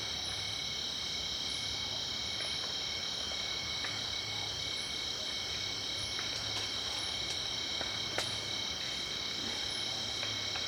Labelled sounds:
Brown Hawk-Owl (Ninox scutulata)
- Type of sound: song